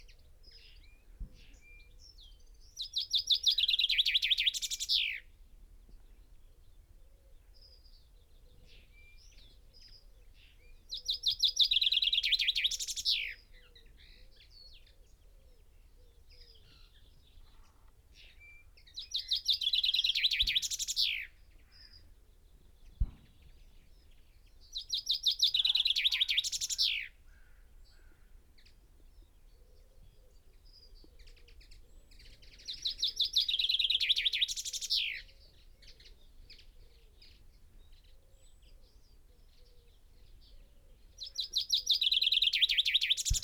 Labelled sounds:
Common Chaffinch (Fringilla coelebs)
- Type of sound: song
- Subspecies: coelebs
- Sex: male
- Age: adult
- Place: Redale District (near West Lutton), North Yorkshire, England, United Kingdom
- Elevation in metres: 100
- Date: 2021-04-18 06:28
- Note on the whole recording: Chaffinch song ... dpa 4060s in parabolic to MxPre3 ... not edited ... background noise